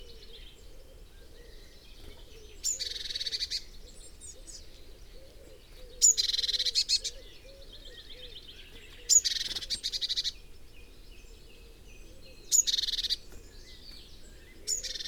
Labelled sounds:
Eurasian Blue Tit (Cyanistes caeruleus)
- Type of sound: call
- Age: juvenile
- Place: Ryedale District (near Helperthorpe), North Yorkshire, England, United Kingdom
- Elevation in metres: 80
- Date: 2012-06-12 07:44
- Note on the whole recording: Blue tit calls ... not filtered ... parabolic ... adults feeding young at nest